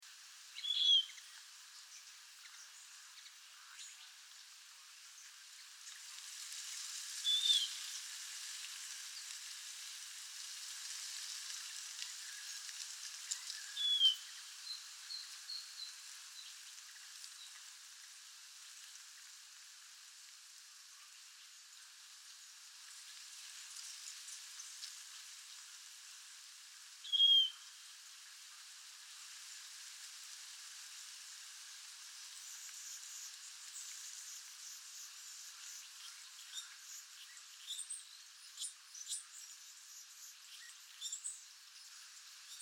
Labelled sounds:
Western Wood Pewee (Contopus sordidulus)
- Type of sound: call
- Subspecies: veliei
- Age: adult
- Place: Portal, Arizona, United States
- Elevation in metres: 1400
- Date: 2020-09-22 06:21
- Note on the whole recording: giving rather clear fwee calls while sallying from the top of a 10m oak; (Pee of Pieplow); a call I associate most with the wintering grounds